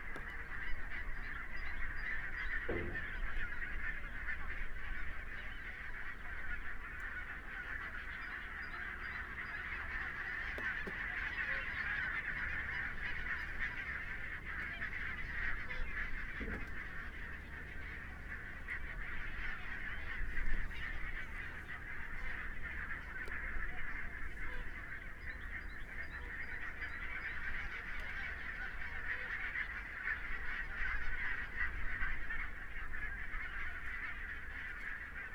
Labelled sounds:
Barnacle Goose (Branta leucopsis)